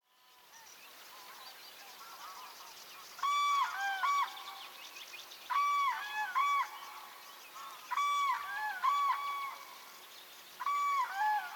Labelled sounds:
Common Crane (Grus grus)
- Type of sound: call, duet
- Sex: female, male
- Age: adult
- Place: Skåraviken, Nyköping Municipality, Södermanlands län, Sweden
- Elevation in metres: 20
- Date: 2022-06-07